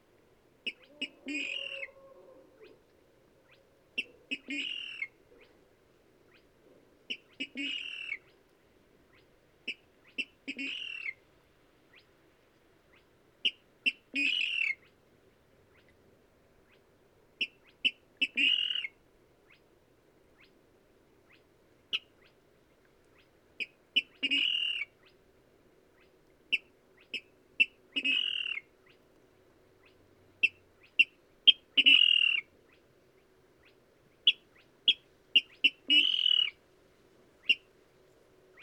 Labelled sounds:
Water Rail (Rallus aquaticus)
- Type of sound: song